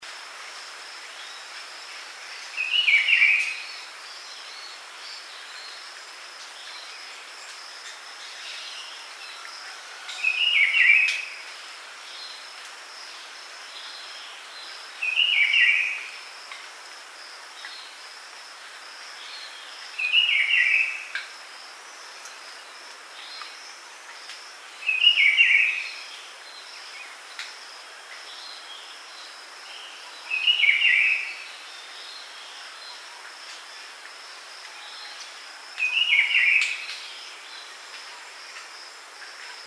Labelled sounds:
Rufous-browed Peppershrike (Cyclarhis gujanensis)
- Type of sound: song
- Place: Rio Tatuamunha, Porto de Pedras, Alagoas, Brazil
- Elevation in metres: 10
- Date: 2015-01-02 05:20
- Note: in mangroves - same bird as in XC209360, after changing song